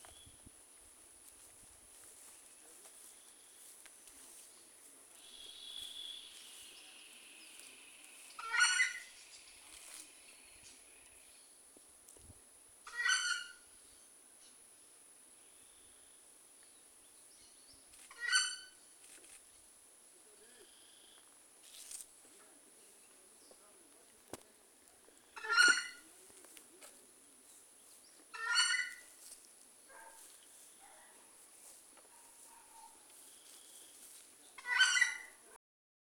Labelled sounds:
Northern Screamer (Chauna chavaria)